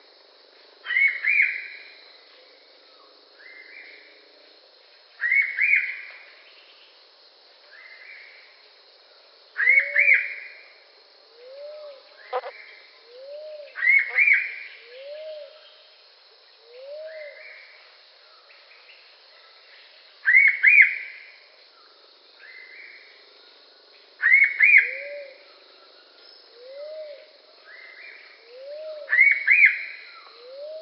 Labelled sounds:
Ornate Pitta (Pitta concinna)
- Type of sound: song
- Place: Alor Selatan, Kabupaten Alor, Nusa Tenggara Timur, Indonesia
- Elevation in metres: 1100
- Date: 2017-06-17 08:00